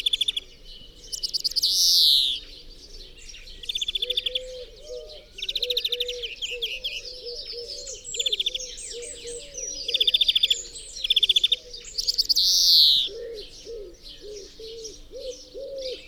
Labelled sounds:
European Greenfinch (Chloris chloris)
- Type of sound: song